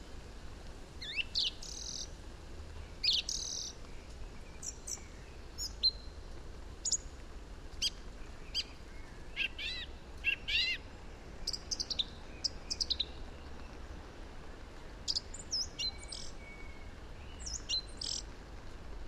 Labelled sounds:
Song Thrush (Turdus philomelos)
- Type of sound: song
- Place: F44 - LA-CHAPELLE-SUR-ERDRE, center, France
- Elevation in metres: 30
- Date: 2016-01-03 08:00
- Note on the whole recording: wildtronics, under rain condition